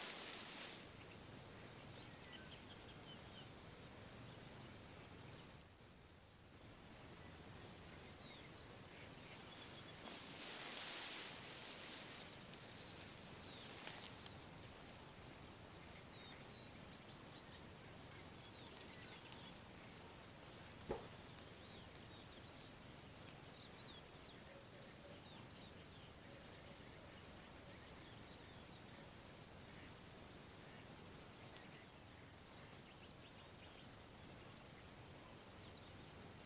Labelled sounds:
Common Grasshopper Warbler (Locustella naevia)
- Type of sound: song